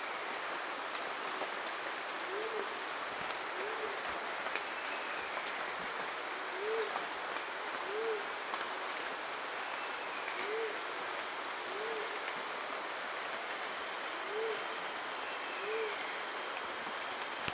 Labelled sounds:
Black-naped Fruit Dove (Ptilinopus melanospilus)
- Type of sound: song
- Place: Taluditi, Pohuwato, Gorontalo, Indonesia
- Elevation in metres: 80
- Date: 2014-08-15 05:30